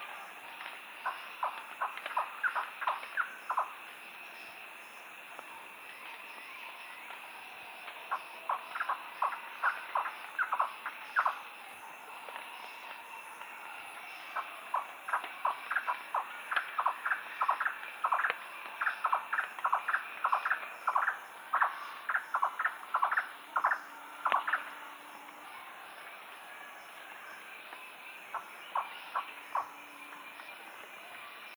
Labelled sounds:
Manu Antbird (Cercomacra manu)